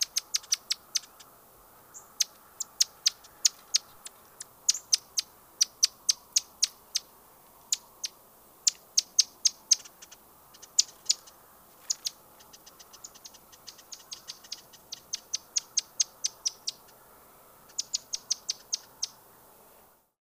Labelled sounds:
Verdin (Auriparus flaviceps)
- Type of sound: call